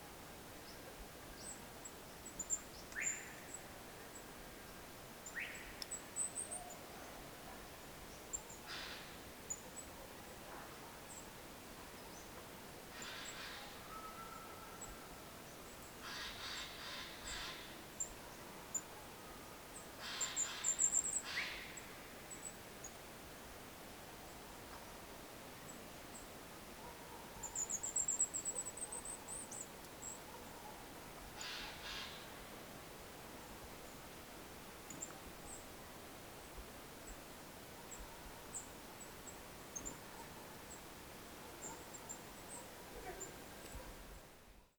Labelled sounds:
Common Firecrest (Regulus ignicapilla)
- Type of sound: call